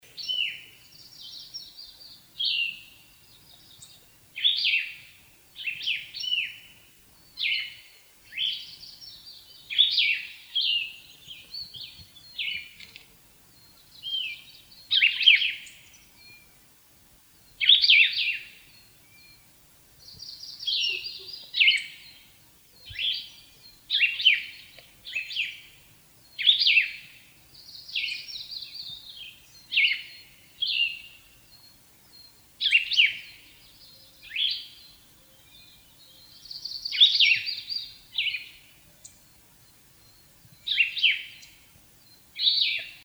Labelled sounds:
Plumbeous Vireo (Vireo plumbeus)
- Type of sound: song
- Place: Madera Canyon, Santa Cruz Co., Arizona, United States
- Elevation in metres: 1500
- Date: 2013-05-10 09:00